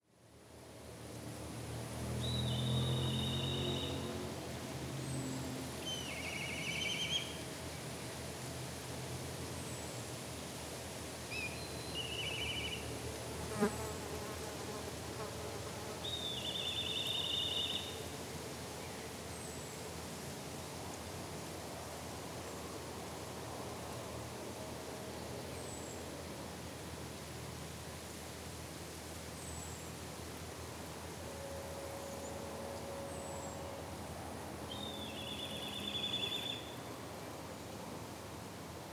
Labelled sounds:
Black Kite (Milvus migrans)
- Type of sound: call
- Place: Naturpark Stromberg-Heuchelberg, Baden-Württemberg, Germany
- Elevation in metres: 360
- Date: 2017-07-06 17:58